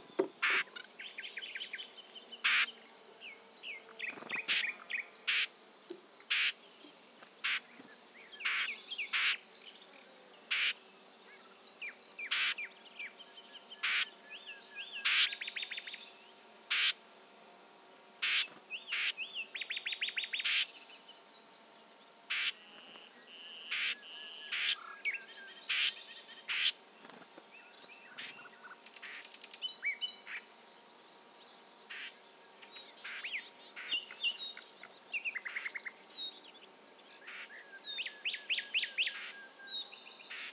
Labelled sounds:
Common Whitethroat (Curruca communis)
- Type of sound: call